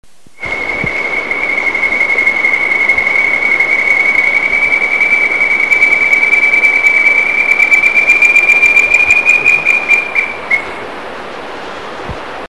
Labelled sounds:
Tyrannine Woodcreeper (Dendrocincla tyrannina)
- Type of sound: song
- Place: Peru Hualte, Pandachi, Cajamarca, Peru
- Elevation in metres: 2650